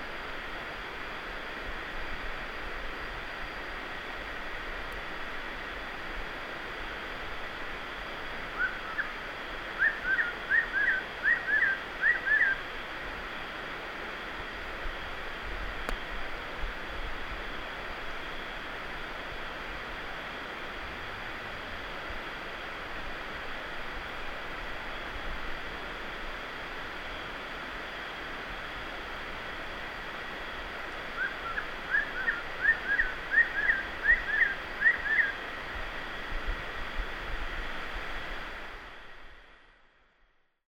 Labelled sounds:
Lyre-tailed Nightjar (Uropsalis lyra)
- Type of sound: song